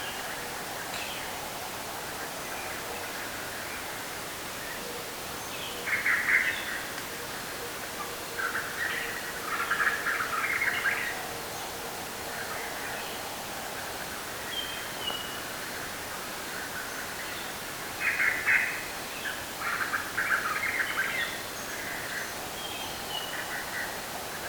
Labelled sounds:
Little Greenbul (Eurillas virens)
- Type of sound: song